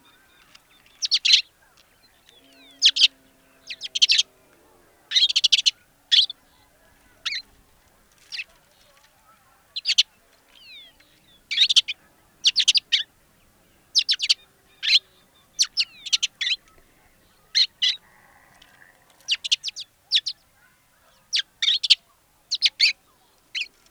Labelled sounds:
Shelley's Sparrow (Passer shelleyi)
- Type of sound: call